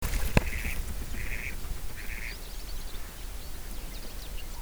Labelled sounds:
Eastern Spot-billed Duck (Anas zonorhyncha)
- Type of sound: call
- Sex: male
- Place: Khasanskiy rayon, Primorskiy kray, Russian Federation
- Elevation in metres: 130
- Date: 2015-04-24 20:00